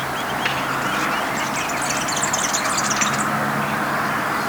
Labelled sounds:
Tacazze Sunbird (Nectarinia tacazze)
- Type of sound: song
- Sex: male
- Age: adult
- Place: ጉለሌ። (near Goro), North Shewa, Oromia, Ethiopia
- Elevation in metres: 2700
- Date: 2023-05-04 08:00